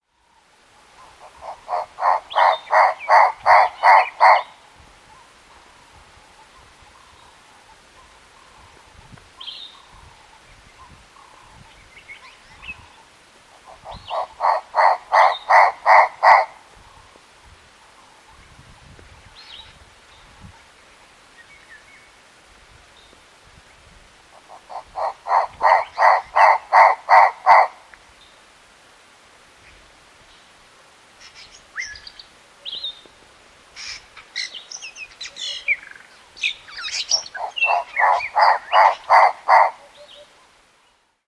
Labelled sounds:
Knysna Turaco (Tauraco corythaix)
- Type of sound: call
- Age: adult
- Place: Ndlambe Local Municipality (near Kenton on Sea), Western District, Eastern Cape, South Africa
- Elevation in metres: 0
- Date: 2022-07-01 09:45
- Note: Calling from a large tree at the edge of a forested valley